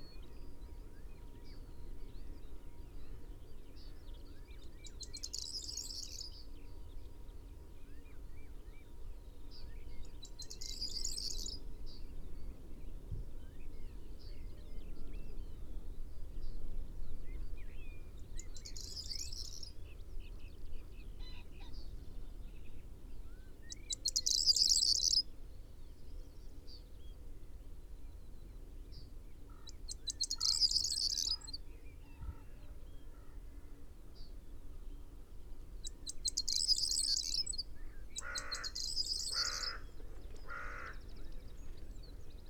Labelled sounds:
Corn Bunting (Emberiza calandra)
- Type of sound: song